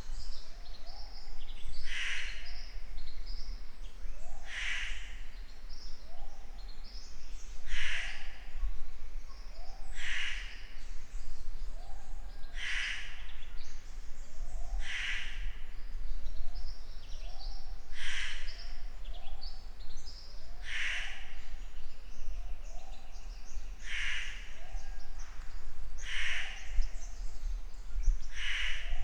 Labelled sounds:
Satin Bowerbird (Ptilonorhynchus violaceus)
- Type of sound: call